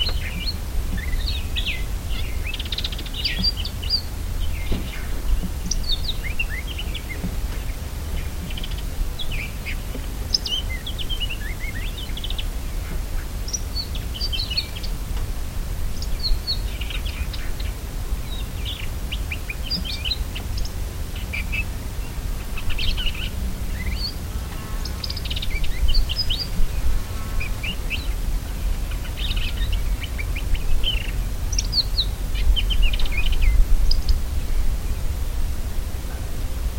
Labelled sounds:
Layard's Warbler (Curruca layardi)
- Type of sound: song